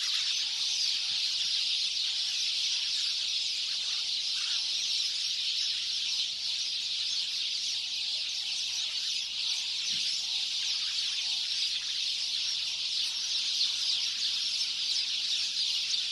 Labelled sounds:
Spanish Sparrow (Passer hispaniolensis)